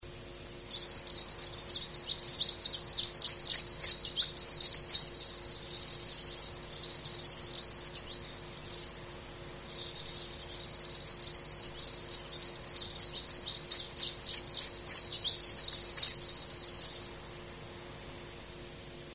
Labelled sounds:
Citrine Warbler (Myiothlypis luteoviridis)
- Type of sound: song
- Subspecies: striaticeps
- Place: Cusco: 'Inca Trail' between Wynnawaynu and Machu Picchu, Peru
- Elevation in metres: 2600
- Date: 1983-07-12